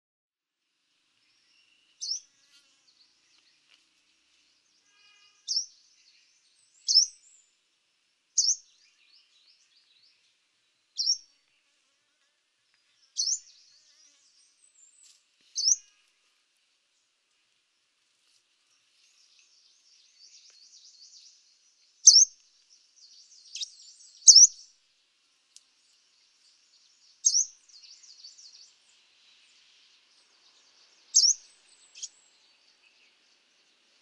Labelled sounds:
Sichuan Leaf Warbler (Phylloscopus forresti)
- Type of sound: call
- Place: Shilong - Cherrapunjee rd, Meghalaya, India
- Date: 2018-03-27 10:00
- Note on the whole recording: ID certainty 80%. Presumably this species, considering call variation of forresti in China